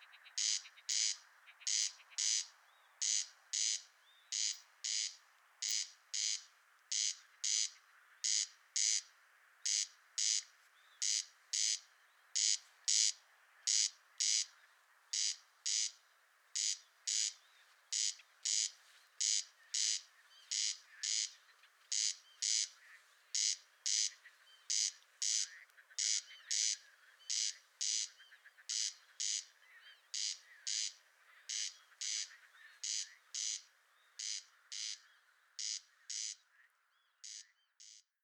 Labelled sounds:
Corn Crake (Crex crex)
- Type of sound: song